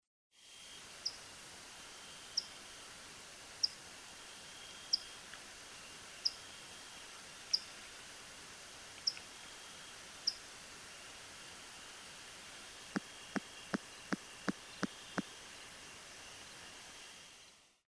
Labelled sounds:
Scissor-tailed Nightjar (Hydropsalis torquata)
- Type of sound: song, 'song' & trrrt on the ground
- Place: Alrededores puente ondulante (El Cocuyo), Punta del Este, Maldonado, Argentina
- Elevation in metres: 20
- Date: 2005-02-18